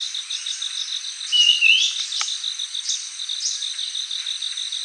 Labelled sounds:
Javan Black-capped Babbler (Pellorneum capistratum)
- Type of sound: call
- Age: adult
- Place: Girimulyo, Kabupaten Kulon Progo, Daerah Istimewa Yogyakarta, Indonesia
- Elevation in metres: 600
- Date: 2021-07-31 07:00
- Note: Zoom H5 + Zoom SGH-6 Shotgun Capsule. High pass filter 12 dB at 1000 hz, low pass filter 12 dB at 8000 hz, amplified to -3dB